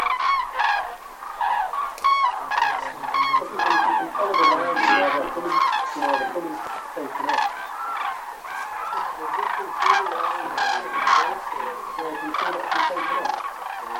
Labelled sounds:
Common Crane (Grus grus)
- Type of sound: call
- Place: Bhuj, Kutch, Gujarat, India
- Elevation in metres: 110
- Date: 2016-01-21 17:30